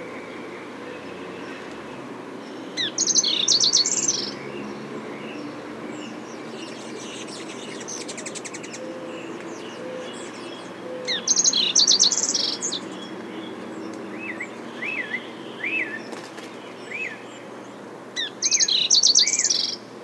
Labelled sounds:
Rufous-crowned Sparrow (Aimophila ruficeps)
- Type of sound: song